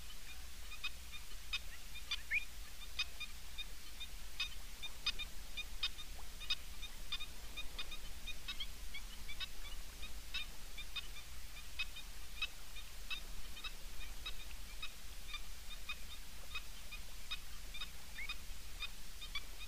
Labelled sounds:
Black-winged Stilt (Himantopus himantopus)
- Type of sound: call